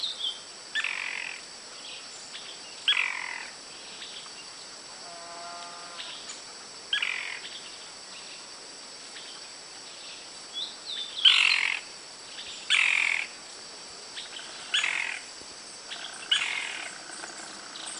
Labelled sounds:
Lineated Woodpecker (Dryocopus lineatus)
- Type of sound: song
- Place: Anita Garibaldi, Santa Catarina, Brazil
- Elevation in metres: 800
- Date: 2012-02-02 07:08